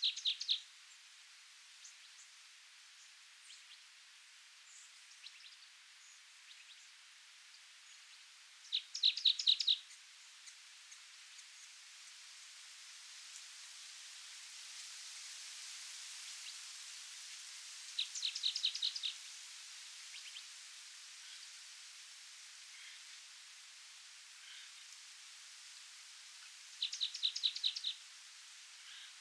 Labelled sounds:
Canyon Towhee (Melozone fusca)
- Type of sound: song